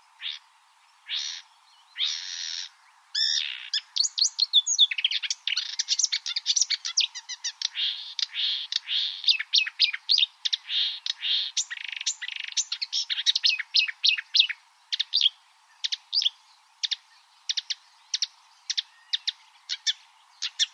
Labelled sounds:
Marsh Warbler (Acrocephalus palustris)
- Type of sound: song